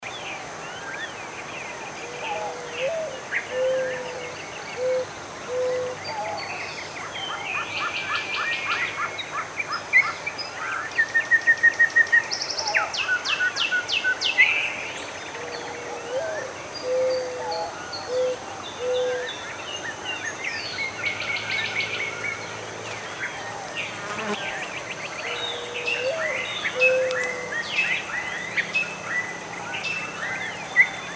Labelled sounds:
Mourning Dove (Zenaida macroura)
- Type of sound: song
- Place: La Paz, Departamento de La Paz, Honduras
- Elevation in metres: 600
- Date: 2020-06-22 07:00
- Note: Grabado en las lagunas de oxidación de La Paz, micrófono utilizado: Sennheiser ME66/K6 con windshield Auray WSS-2012 conectado a una Olympus LS-P4